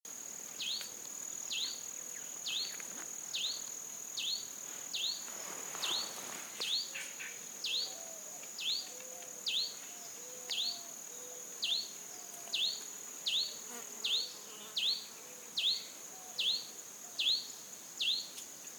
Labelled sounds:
Hutton's Vireo (Vireo huttoni)
- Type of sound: call, song
- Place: Mineral Wash, Bill Williams River NWR, Mohave, Arizona, United States
- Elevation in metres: 160
- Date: 2013-06-06 07:30
- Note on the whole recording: ~10 records for the Lower Colorado River Valley. Heard distantly and initially not sure of identification, so used playback to confirm. Birds (a pair) extremely agitated in response to playback. In this recording the male is singing and the female is calling. The male had his tale flared and lowered, the wings held slightly away from the body, the body plumage fluffed, and the posture overall fairly vertical. The female was acting normally, but calling occasionally